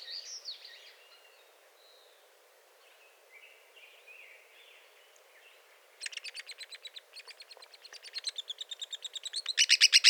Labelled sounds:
Arizona Woodpecker (Leuconotopicus arizonae)
- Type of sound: begging call